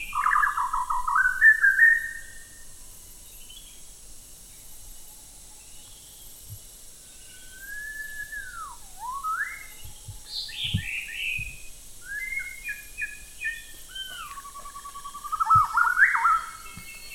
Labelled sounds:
White-crowned Shama (Copsychus stricklandii)
- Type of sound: song
- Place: Danum Valley Field Centre, Danum Valley, Sabah, Borneo, Malaysia
- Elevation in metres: 160
- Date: 2019-07-26 09:00